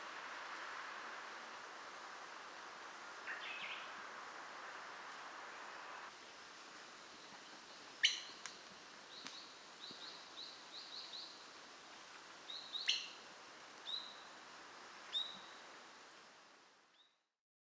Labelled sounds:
Okinawa Woodpecker (Dendrocopos noguchii)